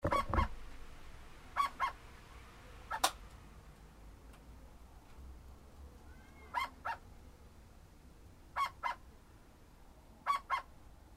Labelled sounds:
Oriental Cuckoo (Cuculus optatus)
- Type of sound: song, male-like vocalization
- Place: Mirnoye, Turukhansky District, Krasnoyarsk Krai, Russian Federation
- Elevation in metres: 30
- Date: 2020-07-10 13:30